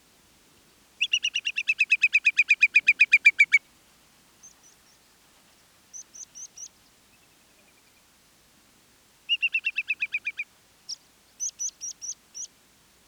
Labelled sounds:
Eurasian Whimbrel (Numenius phaeopus)